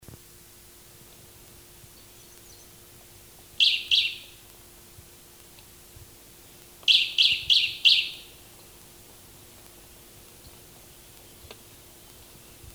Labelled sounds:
Beautiful Jay (Cyanolyca pulchra)
- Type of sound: call
- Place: Carchi: Chilma, Ecuador
- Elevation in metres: 2265
- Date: 2002-07-18 06:25